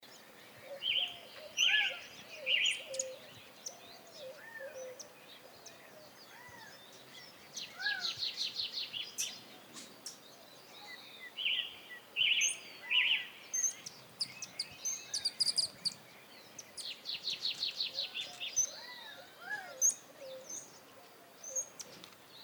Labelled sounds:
Flame-colored Tanager (Piranga bidentata)
- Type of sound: song
- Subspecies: bidentata
- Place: Portal, Arizona, United States
- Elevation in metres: 1400
- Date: 2010-06-12 06:13